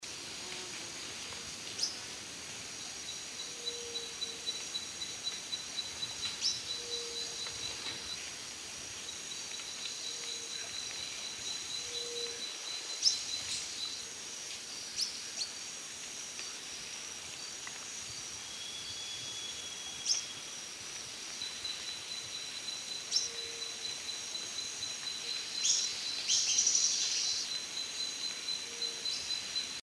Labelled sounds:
Alagoas Tyrannulet (Phylloscartes ceciliae)
- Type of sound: call, song
- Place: Estação Ecológica de Murici, Murici, Alagoas, Brazil
- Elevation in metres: 600
- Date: 2018-03-01 10:00